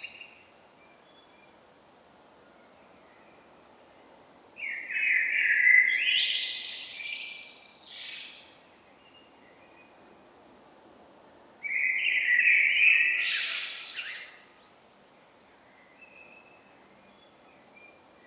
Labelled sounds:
Common Blackbird (Turdus merula)